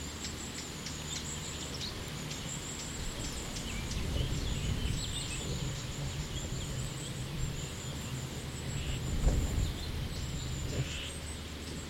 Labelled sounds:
Long-tailed Tit (Aegithalos caudatus)